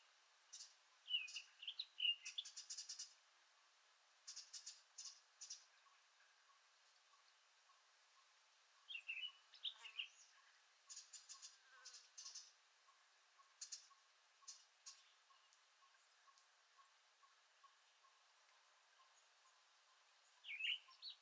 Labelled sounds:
Townsend's Solitaire (Myadestes townsendi)